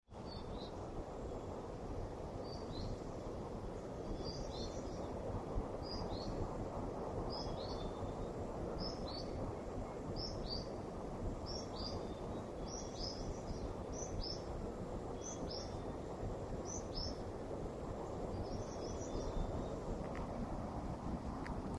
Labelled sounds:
Hodgson's Hawk-Cuckoo (Hierococcyx nisicolor)
- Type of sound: call
- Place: Yuksom, West Sikkim, Sikkim, India
- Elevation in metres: 1600
- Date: 2016-05-09 11:01